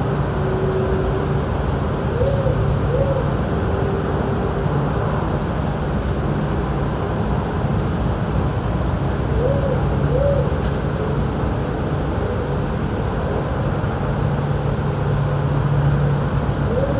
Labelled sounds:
Powerful Owl (Ninox strenua)